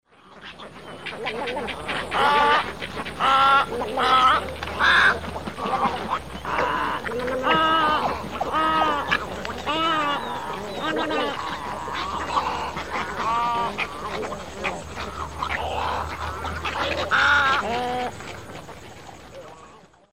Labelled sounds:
Snowy Egret (Egretta thula)
- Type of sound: call
- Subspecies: thula
- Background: Cattle Egret (gurgles)
- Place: Manabí: La Segua marsh (Chone lakes), Ecuador
- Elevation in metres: 20